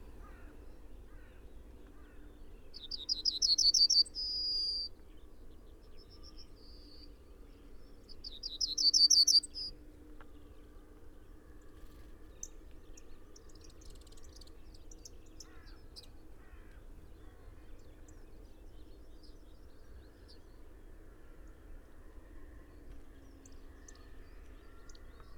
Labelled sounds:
Yellowhammer (Emberiza citrinella)
- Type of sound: song
- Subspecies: citrinella
- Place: Ryedale District, North Yorkshire, England, United Kingdom
- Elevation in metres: 80
- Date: 2019-02-27 06:52